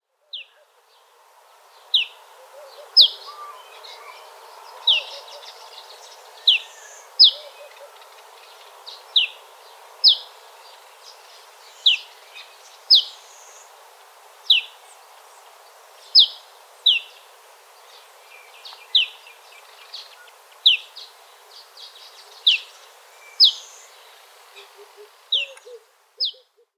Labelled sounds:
Amethyst Sunbird (Chalcomitra amethystina)
- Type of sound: call
- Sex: male
- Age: adult
- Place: City of Matlosana (near Klerksdorp), Southern DC, North West, South Africa
- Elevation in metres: 1300
- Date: 2020-12-06 15:00
- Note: Calling and flying from a suburban garden